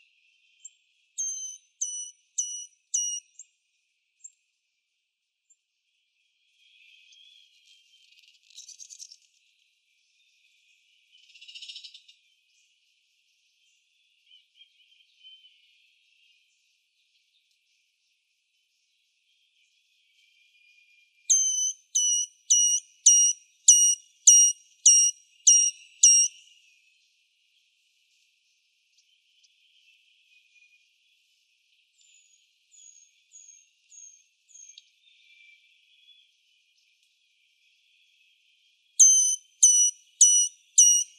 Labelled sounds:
Violet-crowned Hummingbird (Leucolia violiceps)
- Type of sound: song